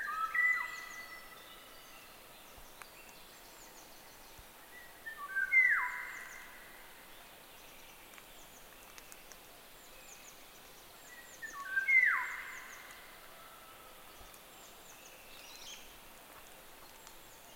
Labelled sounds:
Eurasian Golden Oriole (Oriolus oriolus)
- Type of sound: song